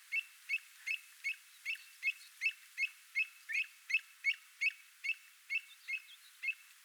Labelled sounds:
Pied Avocet (Recurvirostra avosetta)
- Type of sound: call
- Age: adult
- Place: Attiches, Nord, Hauts-de-France, France
- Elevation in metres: 20
- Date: 2020-05-15 15:30